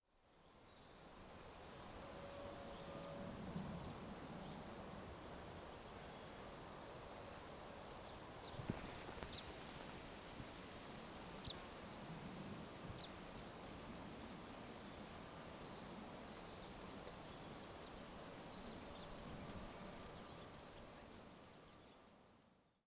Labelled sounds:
Red Crossbill (Loxia curvirostra)
- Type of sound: flight call
- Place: Naturpark Stromberg-Heuchelberg, Baden-Württemberg, Germany
- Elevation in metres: 280
- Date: 2017-04-01 15:05
- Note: Type N8. Two Crossbills in flight over mixed forest